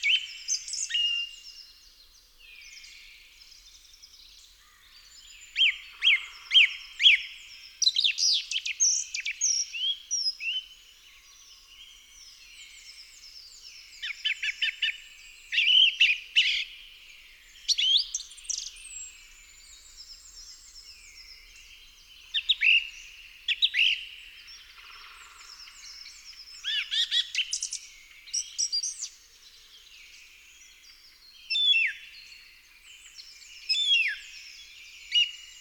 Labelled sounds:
Song Thrush (Turdus philomelos)
- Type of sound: song